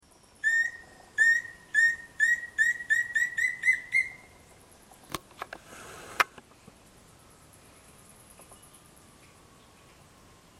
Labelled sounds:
Chestnut-naped Antpitta (Grallaria nuchalis)
- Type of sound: song
- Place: Ventanas Jardín Antioquia, Colombia
- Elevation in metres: 2900
- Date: 2013-05-01 05:30